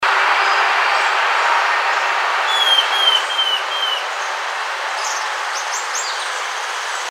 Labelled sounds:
Chestnut-crowned Becard (Pachyramphus castaneus)
- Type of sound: song
- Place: Rancho Grande, Parque Nacional Henri Pittier, Aragua, Venezuela
- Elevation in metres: 1000
- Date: 2008-01-29 08:05